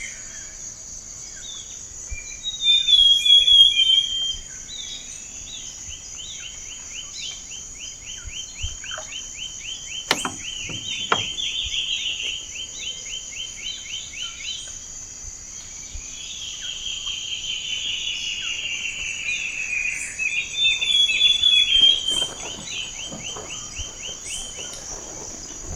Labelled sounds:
Amazonian Grosbeak (Cyanoloxia rothschildii)
- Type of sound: song
- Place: Anavilhanas Archipelago, Amazonas, Brazil
- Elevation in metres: 10
- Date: 2016-05-14 07:00